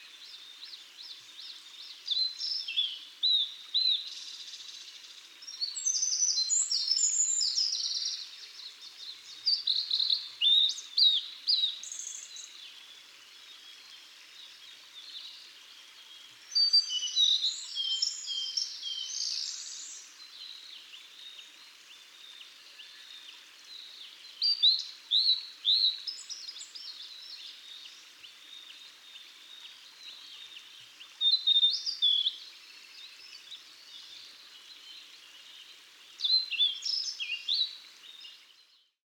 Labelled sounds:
Blue-and-white Flycatcher (Cyanoptila cyanomelana)
- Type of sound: song